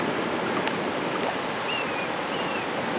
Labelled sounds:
Grey Plover (Pluvialis squatarola)
- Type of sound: alarm call, call, flight call
- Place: Akshi, Raigad, Maharashtra, India
- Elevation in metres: 10
- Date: 2014-03-23 11:30